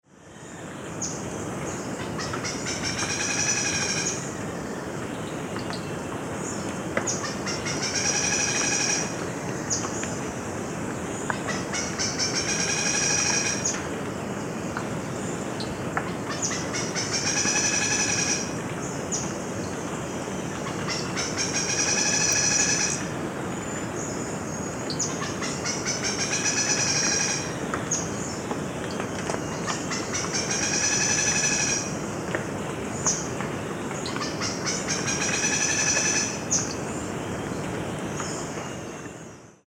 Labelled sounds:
Lineated Foliage-gleaner (Syndactyla subalaris)
- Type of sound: song
- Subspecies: subalaris
- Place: Carchi: El Corazón, Reserva Cerro Golondrinas, Ecuador
- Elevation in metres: 2200
- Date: 1996-05-28 06:00